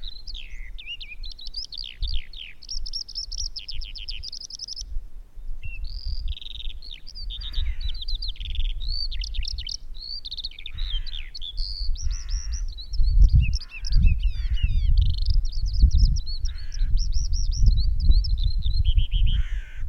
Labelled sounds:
Eurasian Skylark (Alauda arvensis)
- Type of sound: song